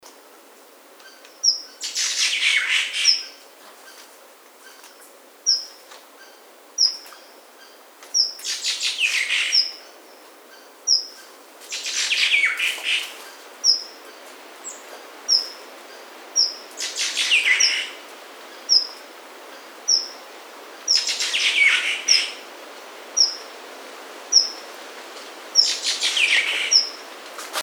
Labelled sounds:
Malia (Malia grata)
- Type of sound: call
- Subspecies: stresemanni
- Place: Sulawesi, Lore Lindu, mid levels, Anaso Trail, North Lore, Poso, Indonesia
- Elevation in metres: 2100
- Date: 2014-10-01 13:52